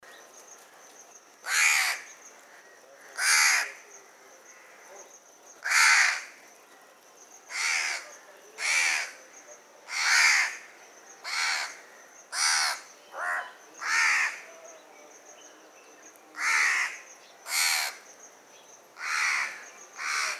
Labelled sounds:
House Crow (Corvus splendens)
- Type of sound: call
- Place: Watamu, Malindi, Kilifi County, Kenya
- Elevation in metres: 10
- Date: 2018-12-04 05:53